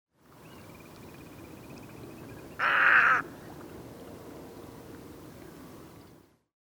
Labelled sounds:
Little Egret (Egretta garzetta)
- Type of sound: call
- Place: Walsoorden, Hulst, Zeeland, Netherlands
- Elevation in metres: 0
- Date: 2020-10-09 10:15
- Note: A bird feeding on recently exposed tidal mudflat. Several birds present